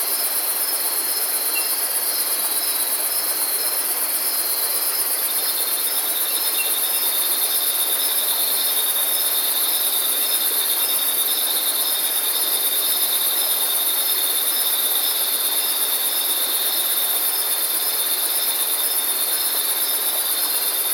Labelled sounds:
Band-bellied Owl (Pulsatrix melanota)
- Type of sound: song